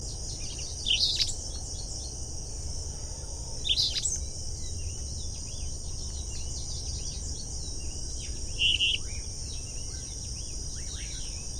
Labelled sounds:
Yellow-throated Euphonia (Euphonia hirundinacea)
- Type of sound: song
- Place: Ixhuatlan del Sureste, Veracruz, Mexico
- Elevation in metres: 30
- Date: 2015-09-20 08:00